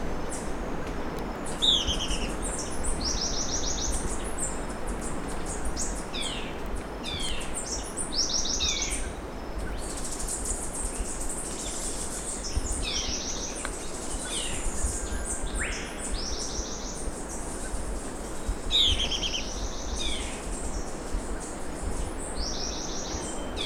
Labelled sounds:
Euler's Flycatcher (Lathrotriccus euleri)
- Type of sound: song
- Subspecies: lawrencei
- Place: Caracaraí, Roraima, Brazil
- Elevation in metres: 700
- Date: 2016-02-02 07:00